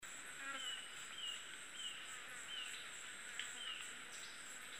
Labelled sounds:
Grey-crowned Flatbill (Tolmomyias poliocephalus)
- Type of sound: song
- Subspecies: sclateri
- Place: Almeirim/Pará, Brazil
- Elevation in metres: 80
- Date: 2011-07-19 16:30